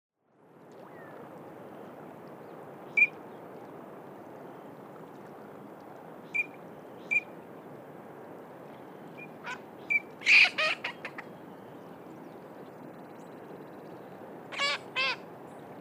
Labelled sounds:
Green-winged Teal (Anas carolinensis)
- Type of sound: call
- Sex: female, male
- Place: Tijuana Slough NWR, Imperial Beach, San Diego County, California, United States
- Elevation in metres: 0
- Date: 2013-03-23 11:30
- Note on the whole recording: Male whistle calls and female calls